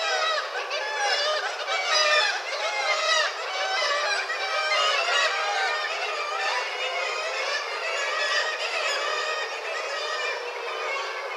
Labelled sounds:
Black-legged Kittiwake (Rissa tridactyla)